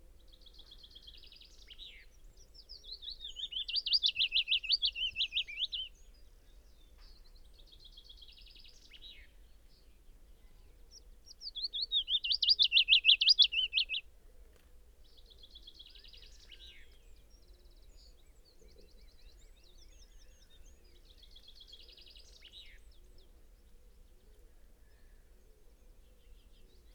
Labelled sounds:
Willow Warbler (Phylloscopus trochilus)
- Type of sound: song
- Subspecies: trochilus
- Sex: male
- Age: adult
- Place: Ryedale District, (near Weaverthorpe), North Yorkshire, England, United Kingdom
- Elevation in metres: 90
- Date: 2020-05-28 07:03